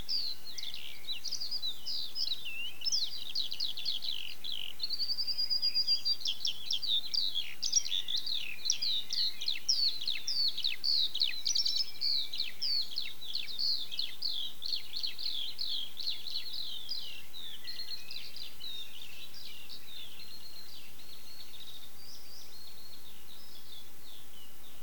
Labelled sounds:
Eurasian Skylark (Alauda arvensis)
- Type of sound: song